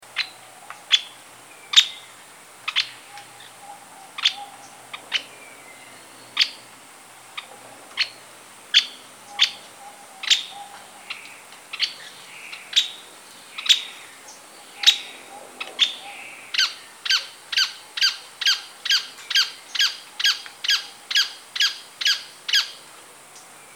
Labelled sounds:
Ochre-bellied Flycatcher (Mionectes oleagineus)
- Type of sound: call, song
- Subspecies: assimilis
- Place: La Selva biological station, Heredia, Costa Rica
- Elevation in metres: 60
- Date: 2019-01-31